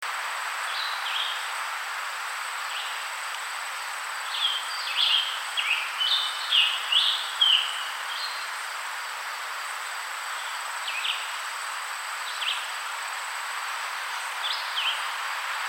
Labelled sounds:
Scarlet Tanager (Piranga olivacea)
- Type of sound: song
- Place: Lake Wallenpuapak House, Pike County, Pennsylvania, United States
- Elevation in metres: 380
- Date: 2018-08-05 12:00